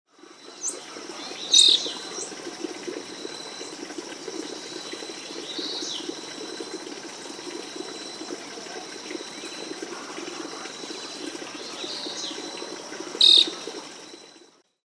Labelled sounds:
Mottle-backed Elaenia (Elaenia gigas)
- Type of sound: song
- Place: Palanda Valladolid Road, Zamora Chinchipe, Ecuador
- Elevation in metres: 1400
- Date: 2016-02-22 09:00